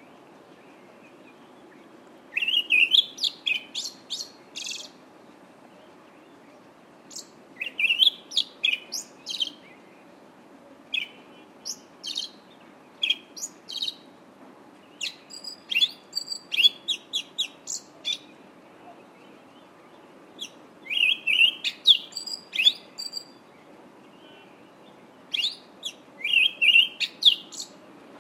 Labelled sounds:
Olive Thrush (Turdus olivaceus)
- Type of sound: song